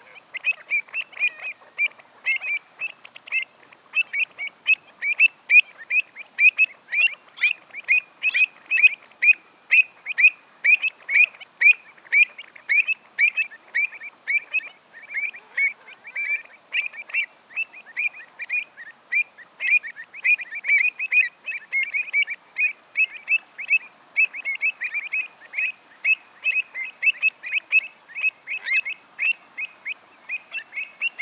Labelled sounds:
Pied Avocet (Recurvirostra avosetta)